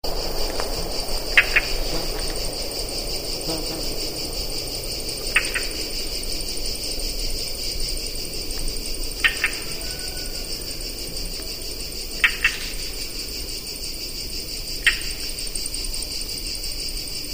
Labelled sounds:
European Roller (Coracias garrulus)
- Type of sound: call
- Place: Oriolo, Cosenza, Calabria, Italy
- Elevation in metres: 600
- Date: 2015-07-07 14:00